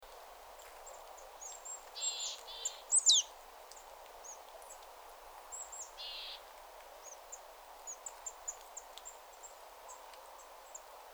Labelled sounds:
Marsh Tit (Poecile palustris)
- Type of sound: call
- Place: Gmina Lipowiec Kościelny, mławski, mazowieckie, Poland
- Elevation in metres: 160
- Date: 2017-01-28 10:30